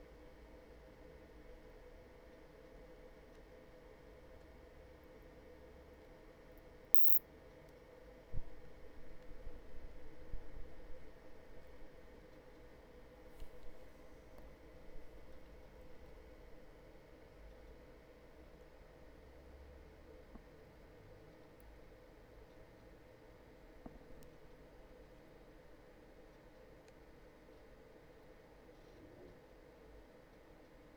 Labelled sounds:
Blunt Plump Bush-cricket (Isophya obtusa)
- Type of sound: calling song
- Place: Vitosha Mt., under Zheleznitsa village, Bulgaria
- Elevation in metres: 750
- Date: 2008-08-16 08:55